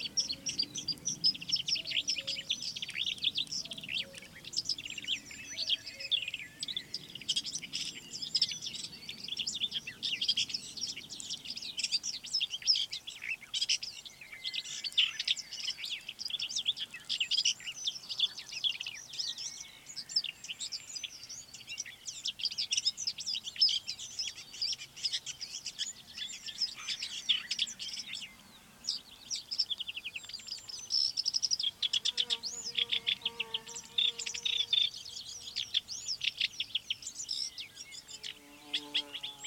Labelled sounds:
Red-backed Shrike (Lanius collurio)